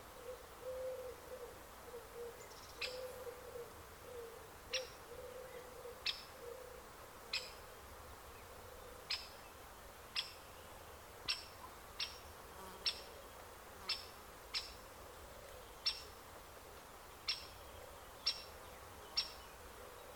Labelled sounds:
Great Spotted Woodpecker (Dendrocopos major)
- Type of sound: call